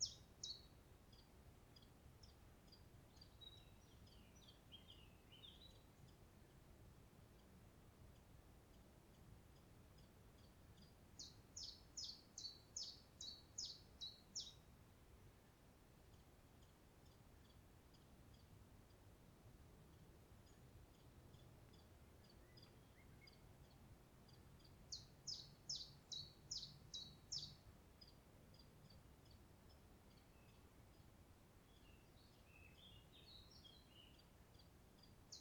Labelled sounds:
Common Chiffchaff (Phylloscopus collybita)